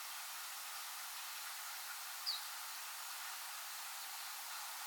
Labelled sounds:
Ortolan Bunting (Emberiza hortulana)
- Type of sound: nocturnal flight call
- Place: Enschede, Overijssel, Netherlands
- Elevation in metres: 40
- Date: 2022-09-05 04:17